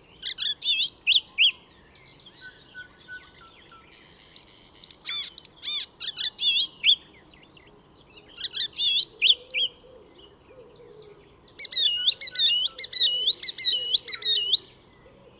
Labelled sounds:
Icterine Warbler (Hippolais icterina)
- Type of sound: song